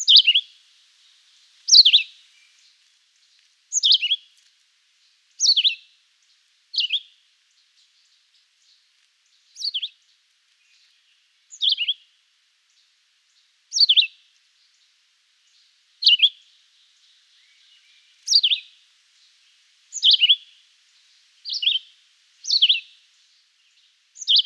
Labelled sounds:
Philadelphia Vireo (Vireo philadelphicus)
- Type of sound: song